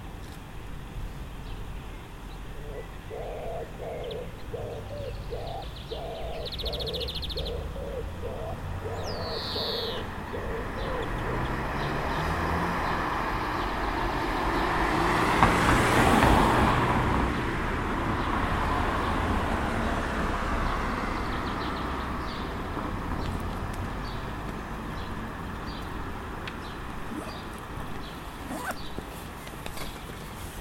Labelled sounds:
European Greenfinch (Chloris chloris)
- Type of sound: song